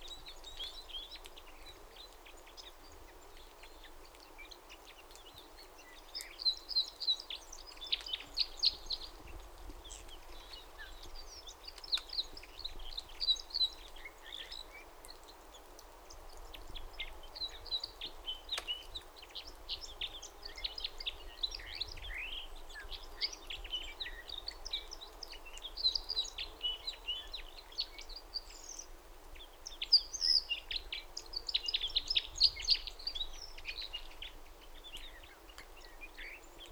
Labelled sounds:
Red Crossbill (Loxia curvirostra)